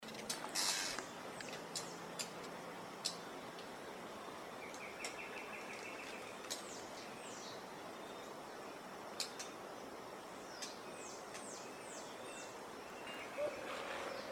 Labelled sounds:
Red-headed Barbet (Eubucco bourcierii)
- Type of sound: call, song
- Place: Pava Negra Nature Reserve - Florencia, Caquetá., Colombia
- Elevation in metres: 1400
- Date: 2021-10-24 11:00